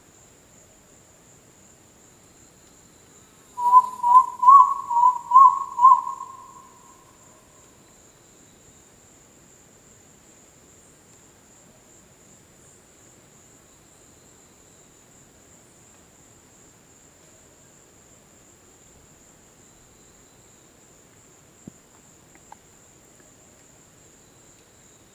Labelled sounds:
Spotted Antpitta (Hylopezus macularius)
- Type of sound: song